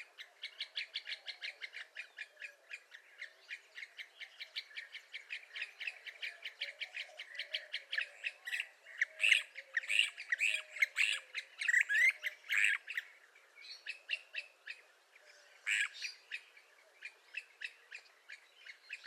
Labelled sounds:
Brown-crested Flycatcher (Myiarchus tyrannulus)
- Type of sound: call